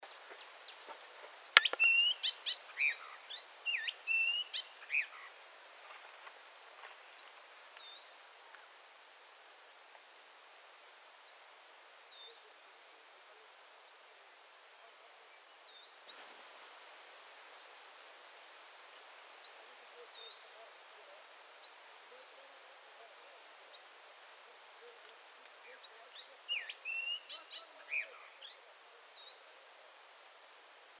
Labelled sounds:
Little Rock Thrush (Monticola rufocinereus)
- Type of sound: song
- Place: Aseer Province, Saudi Arabia
- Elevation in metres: 2200
- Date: 2014-01-24 12:00